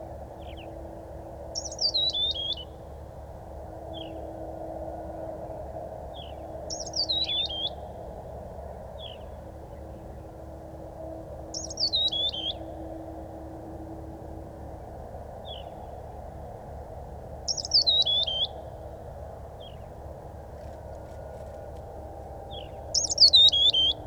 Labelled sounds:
Streaked Scrub Warbler (Scotocerca inquieta)
- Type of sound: song